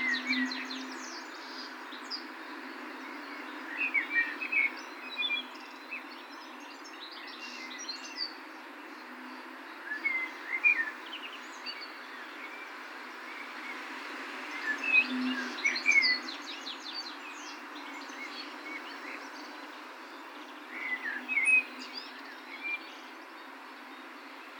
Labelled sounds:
Common Blackbird (Turdus merula)